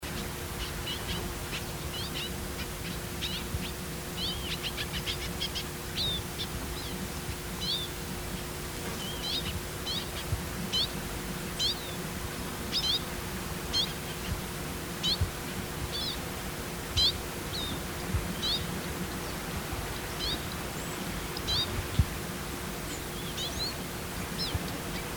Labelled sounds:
Black Siskin (Spinus atratus)
- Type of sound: call
- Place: Salta: Finca El Candado, Argentina
- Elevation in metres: 2880
- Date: 2009-03-27 13:45
- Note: Tape ref. B 488-495